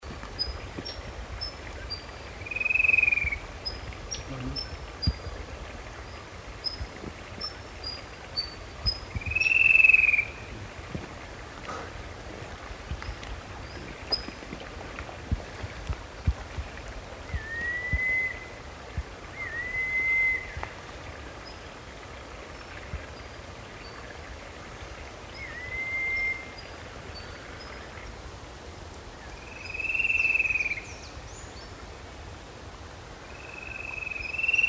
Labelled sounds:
Fan-tailed Cuckoo (Cacomantis flabelliformis)
- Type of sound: song
- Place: 7 corners, near Tari Gap, Southern Highlands, Papua New Guinea
- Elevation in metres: 2600
- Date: 2006-12-27 18:00
- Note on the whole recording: Seen well. Ref.: NK (B 268-275, -287)